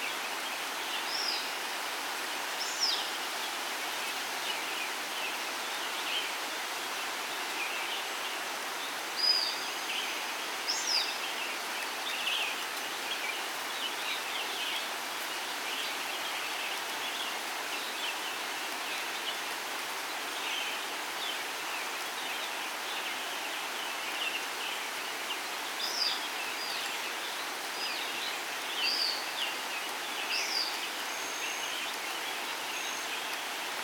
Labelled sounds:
Reunion Harrier (Circus maillardi)
- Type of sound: call